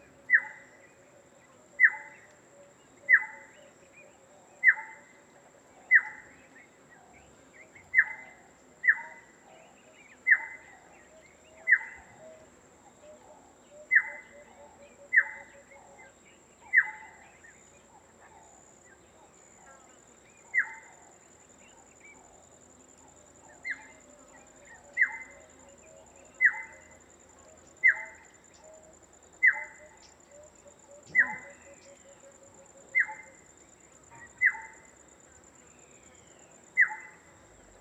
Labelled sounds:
Black-headed Oriole (Oriolus larvatus)
- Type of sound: call